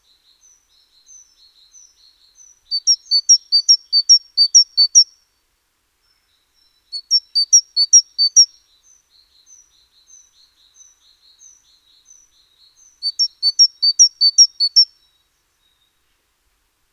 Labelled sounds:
Great Tit (Parus major)
- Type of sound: song